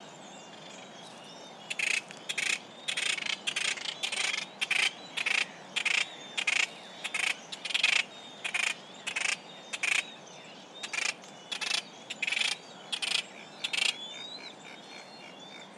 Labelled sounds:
Lesser Noddy (Anous tenuirostris)
- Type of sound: alarm call
- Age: adult
- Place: Bird Island, Seychelles
- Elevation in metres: 0
- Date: 2018-09-15 15:30
- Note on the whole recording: anxiety to human near nest site